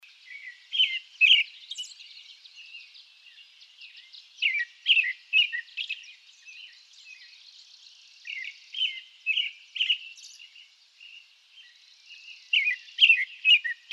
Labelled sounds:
American Robin (Turdus migratorius)
- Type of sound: song
- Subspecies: propinquus
- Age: adult
- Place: Lower Penstemon CG, South Hills, Idaho, United States
- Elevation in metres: 2000
- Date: 2018-06-14 04:42
- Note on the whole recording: singing from a semi-exposed perch on a dead aspen; many others singing nearby